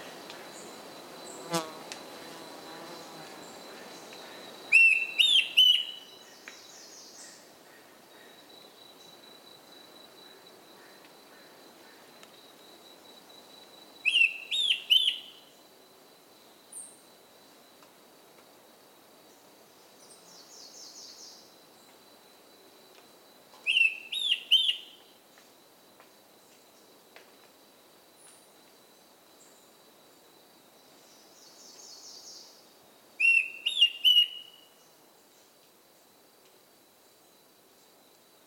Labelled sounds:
Cundinamarca Antpitta (Grallaria kaestneri)
- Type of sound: song